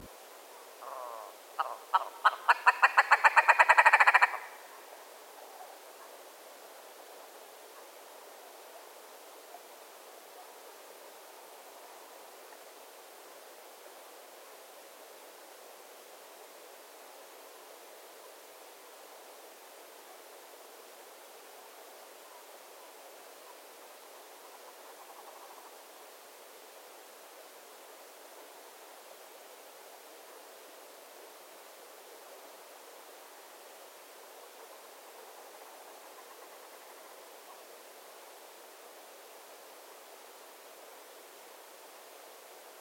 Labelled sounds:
Willow Ptarmigan (Lagopus lagopus)
- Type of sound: song
- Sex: male
- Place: Straumsbukta SNI, Norway
- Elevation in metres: 10
- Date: 2016-02-20 06:00
- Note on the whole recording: Zoom H6 Røde VideoMicro 7 meters above the ground. No cutting of the intervals between bursts of song/displays